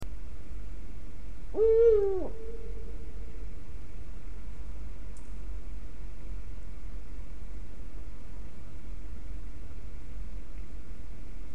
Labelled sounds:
Eurasian Eagle-Owl (Bubo bubo)
- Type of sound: song
- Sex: female
- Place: Flüh, Dorneck, Solothurn, Switzerland
- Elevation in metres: 420
- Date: 2016-12-31 06:30